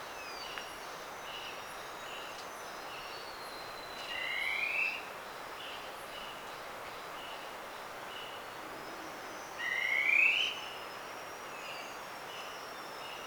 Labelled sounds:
Streaked Wren-Babbler (Gypsophila brevicaudata)